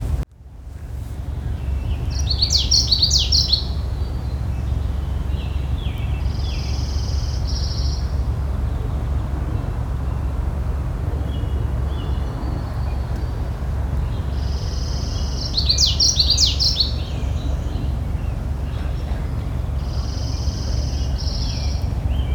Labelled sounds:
Common Yellowthroat (Geothlypis trichas)
- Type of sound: song
- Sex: male
- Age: adult
- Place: Warren G. Magnuson Park (near Seattle), King County, Washington, United States
- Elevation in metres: 10
- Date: 2023-05-13 07:32